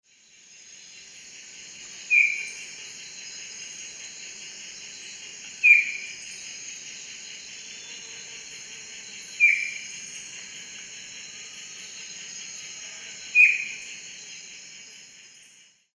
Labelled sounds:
Dagua Thrush (Turdus daguae)
- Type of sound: call
- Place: Esmeraldas: Playa de Oro, foothill zone ca. 7 km E of village, Río Santiago, Ecuador
- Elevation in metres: 300
- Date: 2000-03-28